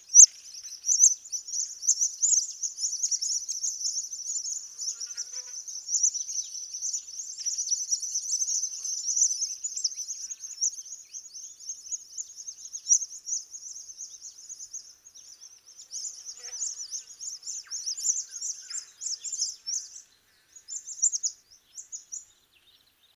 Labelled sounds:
New Holland Honeyeater (Phylidonyris novaehollandiae)